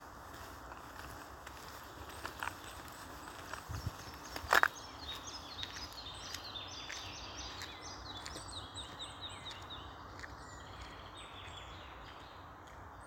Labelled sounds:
Red-breasted Flycatcher (Ficedula parva)
- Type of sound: song
- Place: Mariebergsliden, Kungälv Municipality, Västra Götalands län, Sweden
- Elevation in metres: 30
- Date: 2020-06-08 11:30